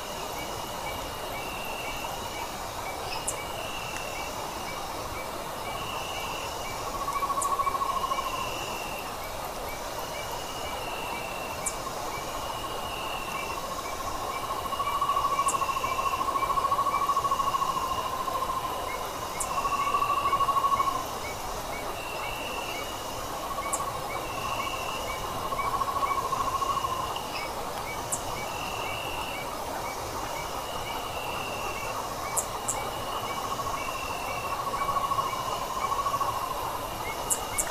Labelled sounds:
Buff-fronted Owl (Aegolius harrisii)
- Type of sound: song